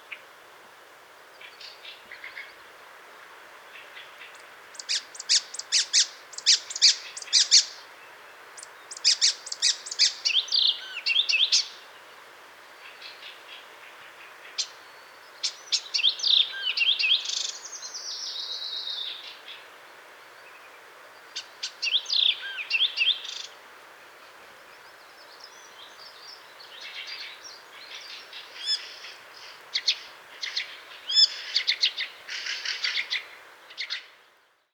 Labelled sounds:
Icterine Warbler (Hippolais icterina)
- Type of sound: song